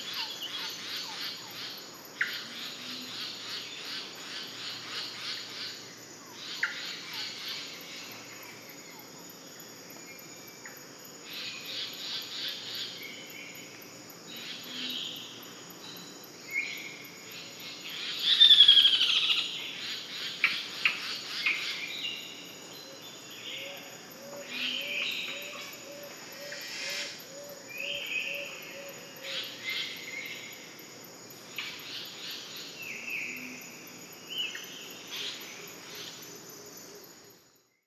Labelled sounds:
Shining Flycatcher (Myiagra alecto)
- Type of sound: call